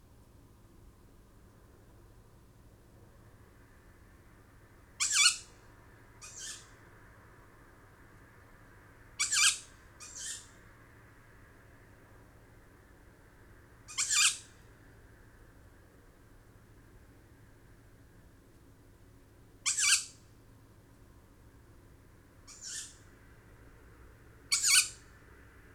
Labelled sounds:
Tawny Owl (Strix aluco)
- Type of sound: begging call